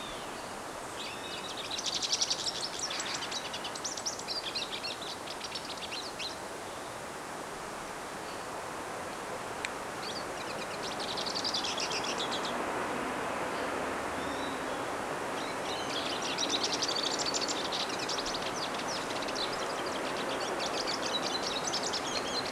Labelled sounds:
Black-chinned Siskin (Spinus barbatus)
- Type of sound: song